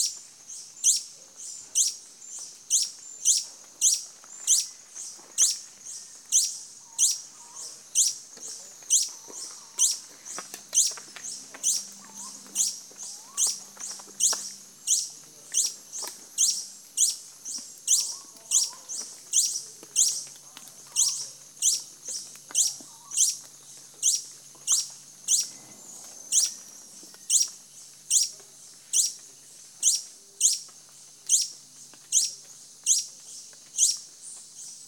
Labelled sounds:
Long-billed Hermit (Phaethornis longirostris)
- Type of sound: call